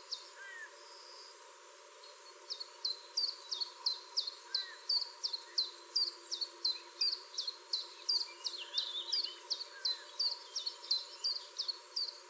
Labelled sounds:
Eurasian Blackcap (Sylvia atricapilla)
- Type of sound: song